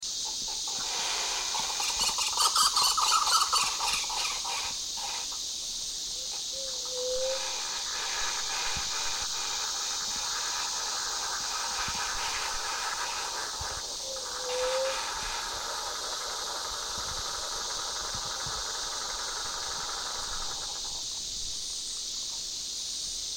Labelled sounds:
Greater Ani (Crotophaga major)
- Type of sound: call
- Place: El Real, Darien Province, Panama
- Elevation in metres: 100
- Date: 2010-07-10 10:00
- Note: A flock calling